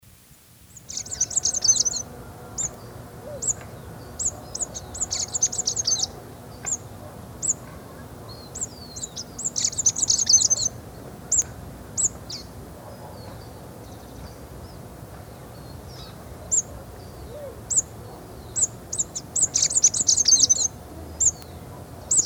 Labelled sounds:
Scrub Tanager (Stilpnia vitriolina)
- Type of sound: duet?
- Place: Pichincha: La Buena Esperanza, Tumbaco, Ecuador
- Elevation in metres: 2300
- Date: 1997-02-14